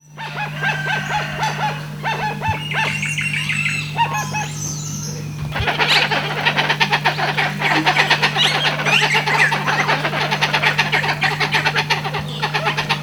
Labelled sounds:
Chaco Chachalaca (Ortalis canicollis)
- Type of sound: song
- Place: Region of Mutum River, Barão de Melgaço, MT, Brazil
- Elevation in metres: 140
- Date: 2008-05-17